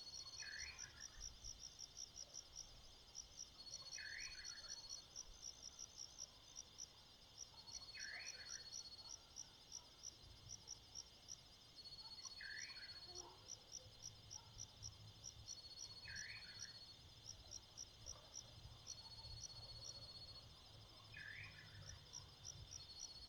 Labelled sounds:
Little Nightjar (Setopagis parvula)
- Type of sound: song